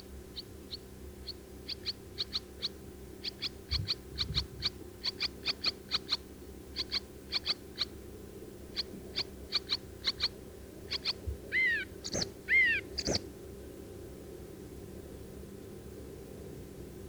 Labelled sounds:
Icterine Warbler (Hippolais icterina)